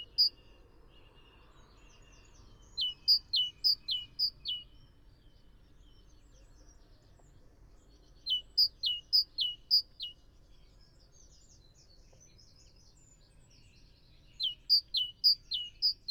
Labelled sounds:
Great Tit (Parus major)
- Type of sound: call